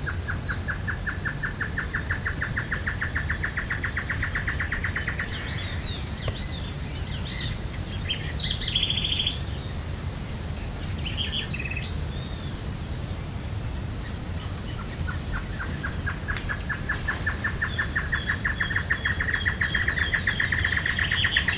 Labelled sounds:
Great Antshrike (Taraba major)
- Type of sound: song